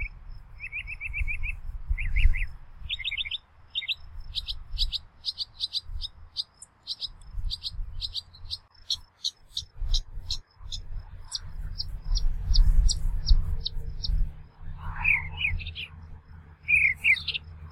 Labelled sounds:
Northern Mockingbird (Mimus polyglottos)
- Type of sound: song